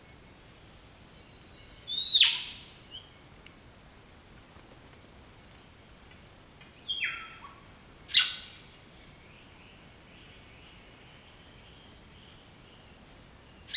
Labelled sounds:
Tooth-billed Bowerbird (Scenopoeetes dentirostris)
- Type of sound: song